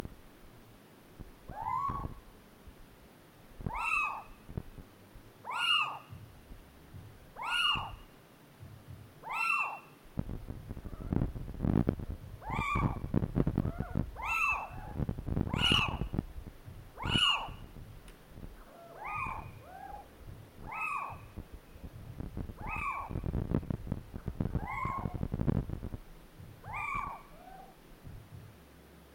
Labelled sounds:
Little Owl (Athene noctua)
- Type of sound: call
- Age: adult
- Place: Noailles, Tarn, Occitanie, France
- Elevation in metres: 260
- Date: 2019-02-23 01:30